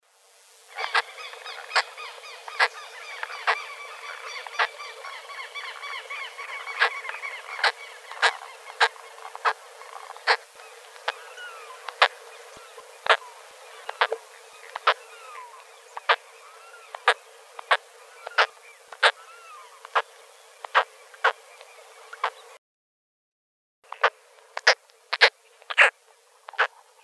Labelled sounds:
Maguari Stork (Ciconia maguari)
- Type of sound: call
- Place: Buenos Aires, Argentina
- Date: 1985-10-27
- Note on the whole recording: egg From Birds Sounds of Southern South America by Lopez-Lanus (2008)